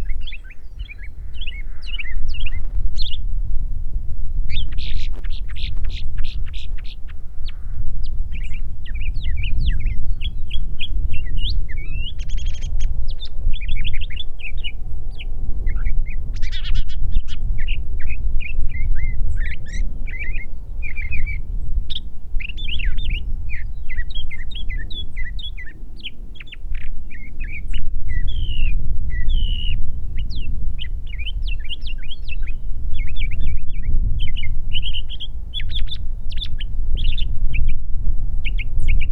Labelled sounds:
Northern Mockingbird (Mimus polyglottos)
- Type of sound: song